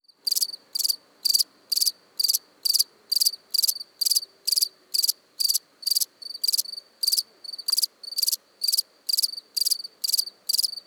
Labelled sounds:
Field Cricket (Gryllus campestris)
- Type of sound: calling song
- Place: Cordes-sur-Ciel, Tarn, Occitanie, France
- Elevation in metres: 260
- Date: 2024-04-13 21:30